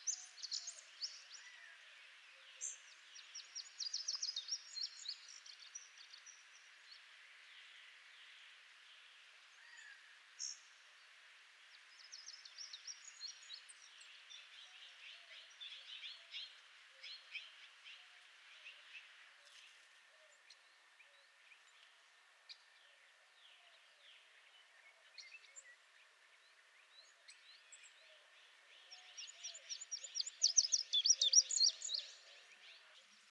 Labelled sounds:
Lazuli Bunting (Passerina amoena)
- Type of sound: song